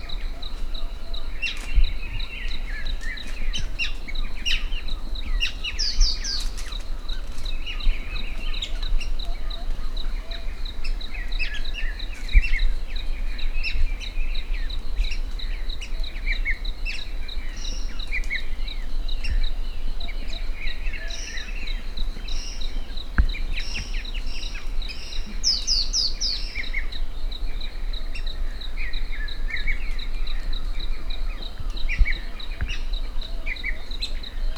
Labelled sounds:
Ferruginous Antbird (Drymophila ferruginea)
- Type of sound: call